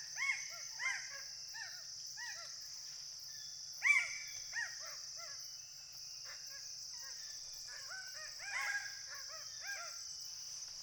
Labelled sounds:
Red Bird-of-paradise (Paradisaea rubra)
- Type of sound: song